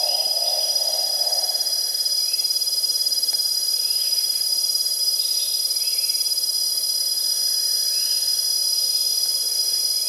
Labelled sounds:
Knysna Turaco (Tauraco corythaix)
- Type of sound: call